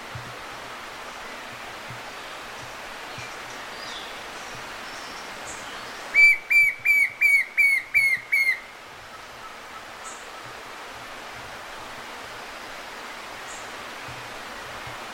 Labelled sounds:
White-shouldered Fire-eye (Pyriglena leucoptera)
- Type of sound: song